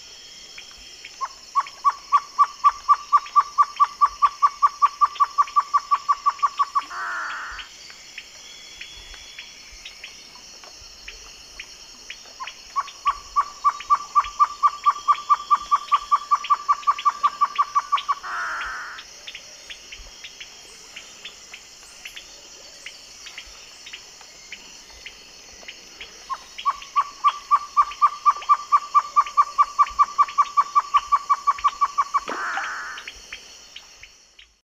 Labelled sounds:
Great Antshrike (Taraba major)
- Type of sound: song